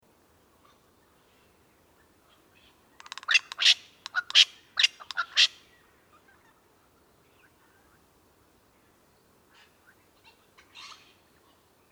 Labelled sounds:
Little Wattlebird (Anthochaera chrysoptera)
- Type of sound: call, song
- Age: adult
- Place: Bakers Beach, Tasmania, Australia
- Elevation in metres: 10
- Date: 2020-06-13 10:00
- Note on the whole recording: Moving back and forth between two trees